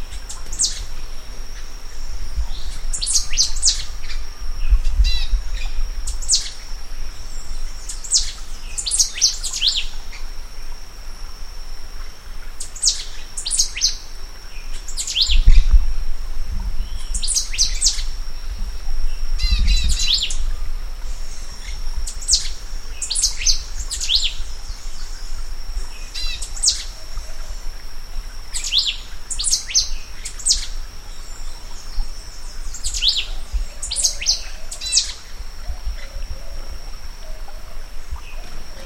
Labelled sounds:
White-lored Euphonia (Euphonia chrysopasta)
- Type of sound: song